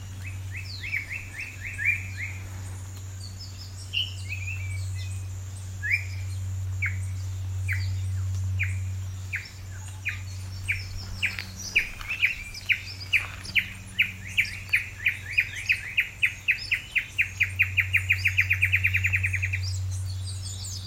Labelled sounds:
Black-striped Sparrow (Arremonops conirostris)
- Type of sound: song
- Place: Bahía Drake, Puntarenas, Costa Rica
- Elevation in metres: 40
- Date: 2020-01-23 07:30